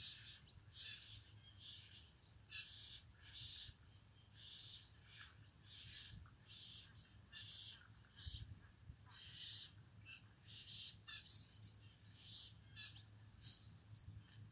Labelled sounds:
Eurasian Reed Warbler (Acrocephalus scirpaceus)
- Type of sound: begging call